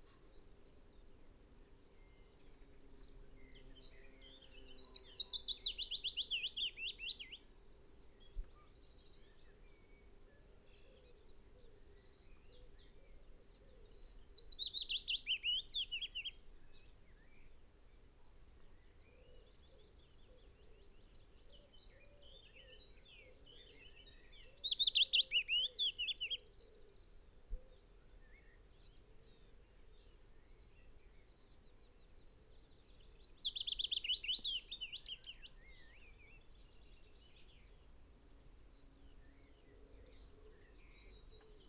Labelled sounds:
Willow Warbler (Phylloscopus trochilus)
- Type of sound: song